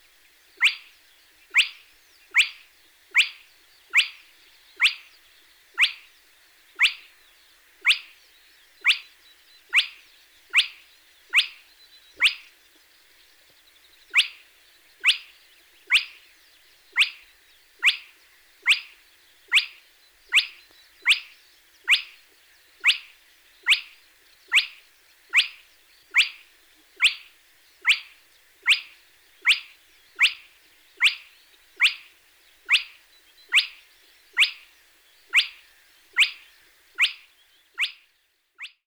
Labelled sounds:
Spotted Crake (Porzana porzana)
- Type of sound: song